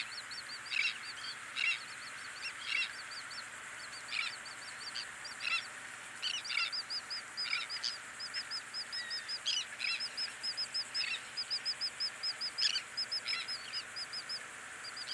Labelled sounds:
Cabot's Tern (Thalasseus acuflavidus)
- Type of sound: flight call